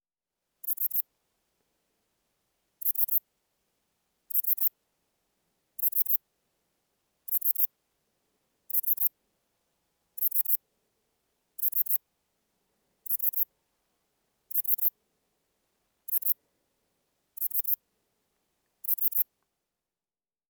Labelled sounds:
Ephippiger diurnus
- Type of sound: calling song
- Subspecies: cunii
- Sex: male
- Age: adult
- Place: Sainte-Colombe-sur-Guette, Aude, Occitanie, France
- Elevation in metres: 1400
- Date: 2022-10-30 13:25
- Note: Same as XC758870, XC758871 and XC758873. sd702 + em258 + pro mini parabolic